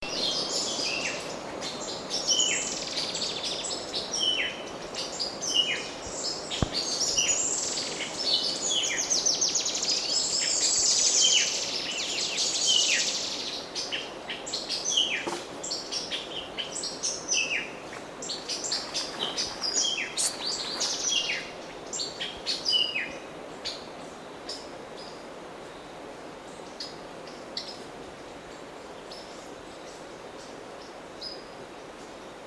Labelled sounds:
Giant Sunbird (Dreptes thomensis)
- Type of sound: song
- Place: Monte Carmo, Sao Tome
- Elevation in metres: 130
- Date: 2016-08-08 18:00